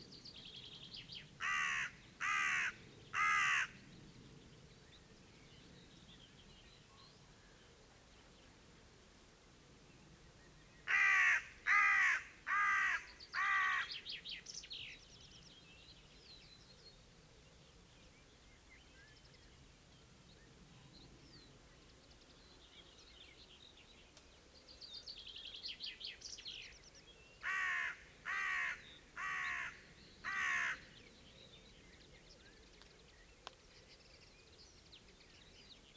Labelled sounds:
Carrion Crow (Corvus corone)
- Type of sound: flight call
- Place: Ryedale District (near Helperthorpe), North Yorkshire, England, United Kingdom
- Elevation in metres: 80
- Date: 2012-06-12 05:02